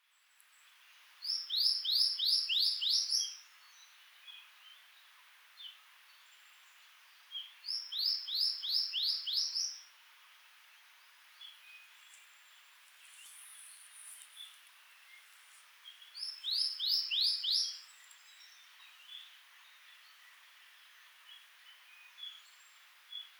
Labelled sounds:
Scarlet Minivet (Pericrocotus speciosus)
- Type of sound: song
- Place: Nam Kat Yorla Pa (waterfall road), Oudomxay, Laos
- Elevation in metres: 800
- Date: 2021-03-08 08:45
- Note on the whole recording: Local ssp. here is either elegans or semiruber